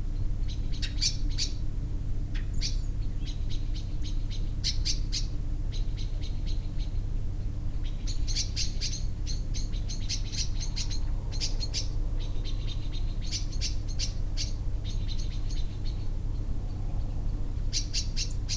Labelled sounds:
Common Blackbird (Turdus merula)